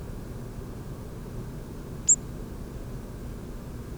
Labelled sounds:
Ovenbird (Seiurus aurocapilla)
- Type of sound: nocturnal flight call
- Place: Township Of Cavan Monaghan (near Millbrook), Peterborough County, Ontario, Canada
- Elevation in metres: 260
- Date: 2022-10-01 04:30
- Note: Millbrook NFC Station, 64 ms, 7 ms between modulation peaks, 6.5 - 8.0 kHz